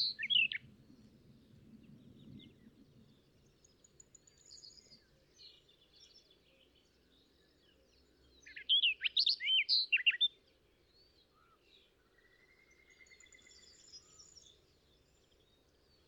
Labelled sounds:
Barred Warbler (Curruca nisoria)
- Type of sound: song